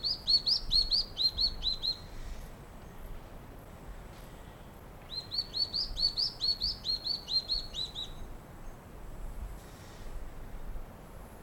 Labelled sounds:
Spot-backed Antbird (Hylophylax naevius)